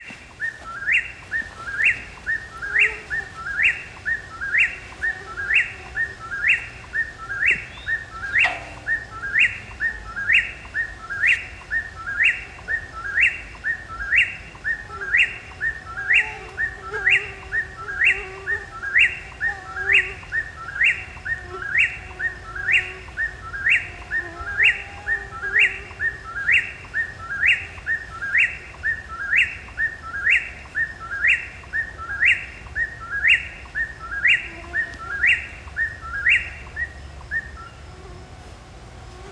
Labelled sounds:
Eastern Whip-poor-will (Antrostomus vociferus)
- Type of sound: song
- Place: Buckhorn SP, Juneau County, Wisconsin, United States
- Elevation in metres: 280
- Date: 2023-06-21 21:21